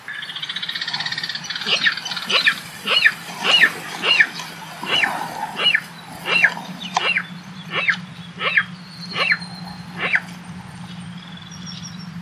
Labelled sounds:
Spotted Rail (Pardirallus maculatus)
- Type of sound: call
- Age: adult
- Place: Rio Grande, Rio Grande do Sul, Brazil
- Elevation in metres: 10
- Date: 2021-11-13 6:34
- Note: Nunca tinha visto ele fazer esse chamado. Achei interessante